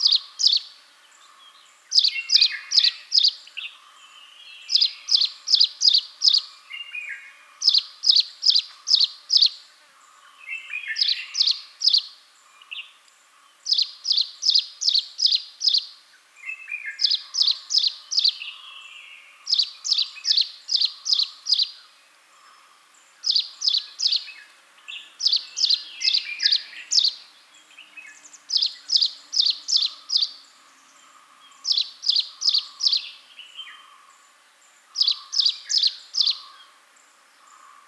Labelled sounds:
Ashy Prinia (Prinia socialis)
- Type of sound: call